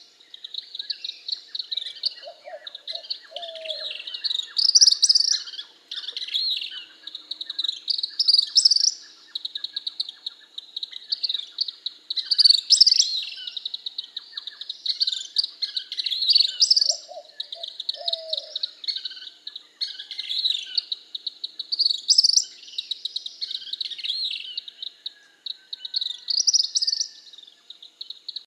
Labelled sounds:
Elf Owl (Micrathene whitneyi)
- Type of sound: call